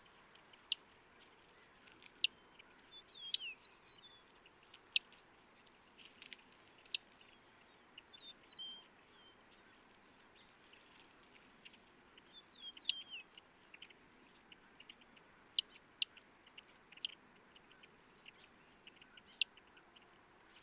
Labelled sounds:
LeConte's Sparrow (Ammospiza leconteii)
- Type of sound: call